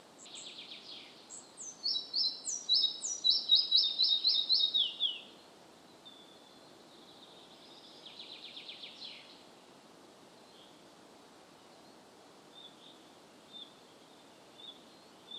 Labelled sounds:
Red-breasted Flycatcher (Ficedula parva)
- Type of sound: call, song
- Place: Kamniška Bela, Kamnik, Slovenia
- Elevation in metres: 750
- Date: 2016-05-20 10:00
- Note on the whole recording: "not red breast" ! 2y ?